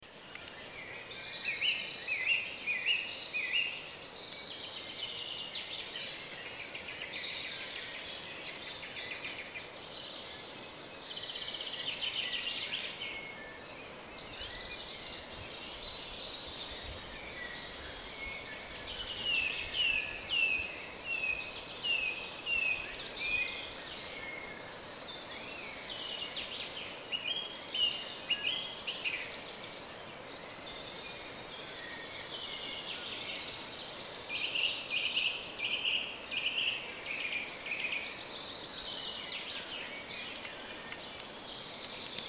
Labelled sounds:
Song Thrush (Turdus philomelos)
- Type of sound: song
- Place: Accettura, Provincia di Matera, Basilicata, Italy
- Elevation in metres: 1000
- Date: 2016-05-08 12:00